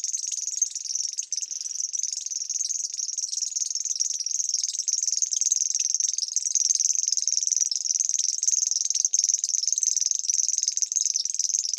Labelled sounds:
Common Grasshopper Warbler (Locustella naevia)